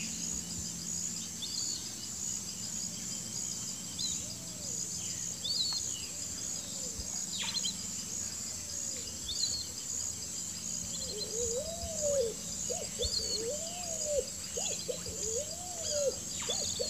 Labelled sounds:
Pale-vented Pigeon (Patagioenas cayennensis)
- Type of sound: song